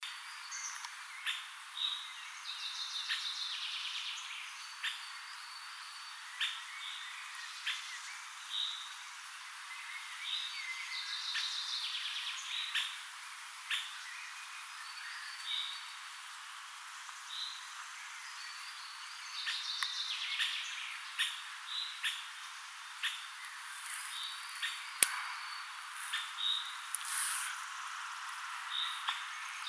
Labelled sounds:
White-backed Woodpecker (Dendrocopos leucotos)
- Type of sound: call
- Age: juvenile
- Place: Duna-Ipoly National Park (near Diósjenő), Rétsági, Nógrád County, Hungary
- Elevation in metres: 500
- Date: 2015-05-20 10:30